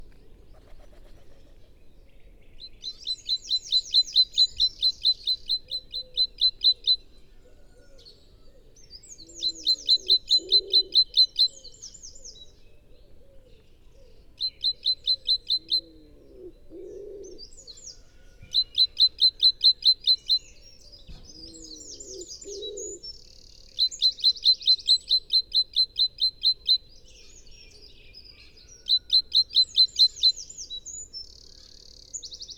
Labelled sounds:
Great Tit (Parus major)
- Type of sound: song
- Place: Ryedale District (near Helperthorpe), North Yorkshire, England, United Kingdom
- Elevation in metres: 80
- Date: 2016-04-07 05:20